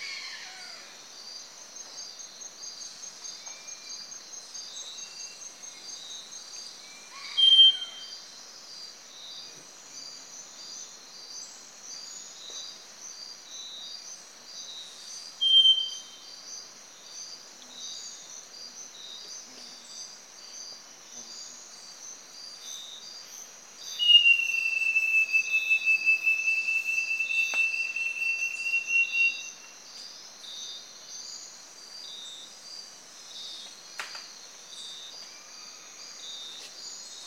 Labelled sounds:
Wing-banded Wren (Microcerculus bambla)
- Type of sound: song